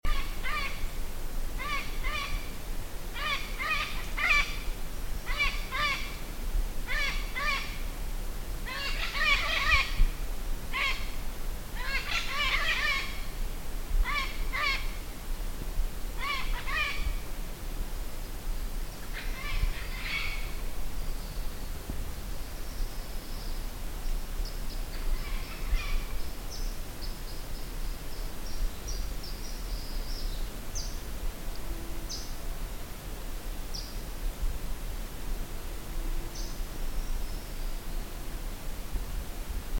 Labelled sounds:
Vinaceous-breasted Amazon (Amazona vinacea)
- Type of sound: call
- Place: Fazenda Santa Rita, Parque Nacional da Serra do Itajaí, Indaial, Santa Catarina, Brazil
- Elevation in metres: 740
- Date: 2009-08-20